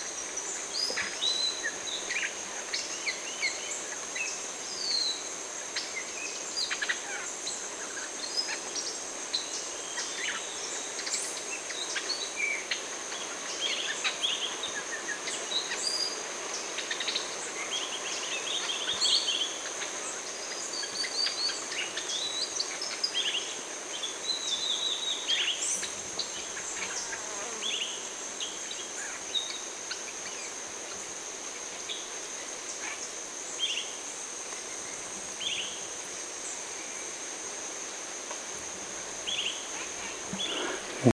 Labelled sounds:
Epaulet Oriole (Icterus cayanensis)
- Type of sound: song
- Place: Canutama, AM. Fazenda Alagada, Brazil
- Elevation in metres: 80
- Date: 2003-03-25 13:47